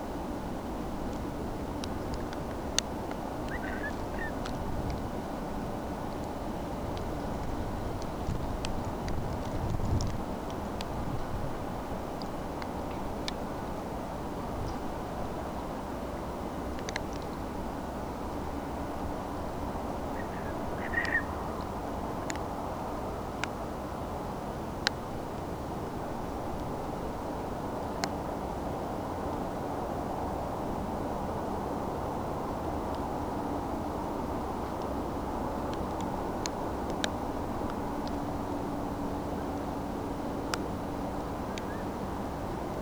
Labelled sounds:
Eurasian Curlew (Numenius arquata)
- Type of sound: nocturnal flight call
- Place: Mouroux, Seine-et-Marne, Île-de-France, France
- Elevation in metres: 140
- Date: 2024-03-27 02:30
- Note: husky chatters